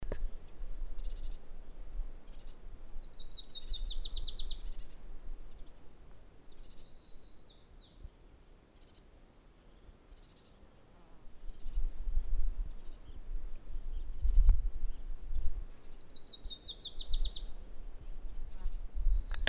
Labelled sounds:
Grace's Warbler (Setophaga graciae)
- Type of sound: song
- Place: Huachuca Canyon, Cochise County, Arizona, United States
- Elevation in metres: 1800
- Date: 2017-04-10 10:30
- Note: Some wind noise; otherwise a clean, strong cut